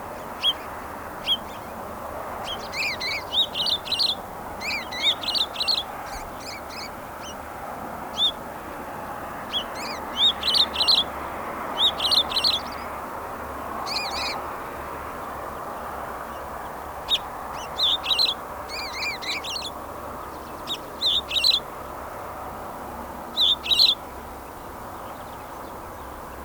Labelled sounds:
Streaked Rosefinch (Carpodacus rubicilloides)
- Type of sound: call